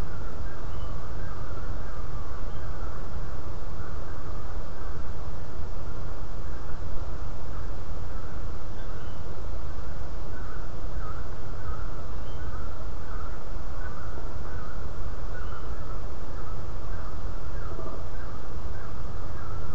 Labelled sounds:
Black Tinamou (Tinamus osgoodi)
- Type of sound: song